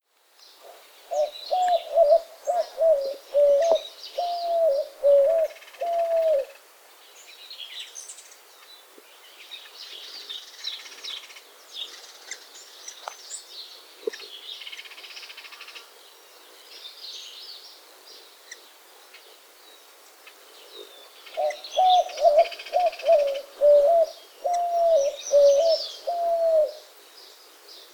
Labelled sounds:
White-winged Dove (Zenaida asiatica)
- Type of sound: song
- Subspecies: mearnsi
- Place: Beaver Dam Wash, Washington County, Utah, United States
- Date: 2011-05-21 16:48